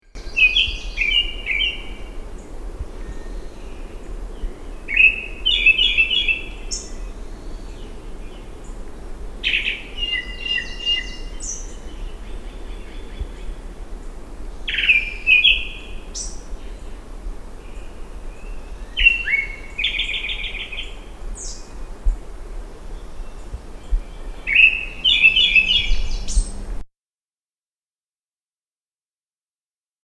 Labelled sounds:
Black Thrush (Turdus infuscatus)
- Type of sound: song
- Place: Oax, Mex, Km 109, road 175, Mexico
- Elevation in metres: 2600
- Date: 2011-05-21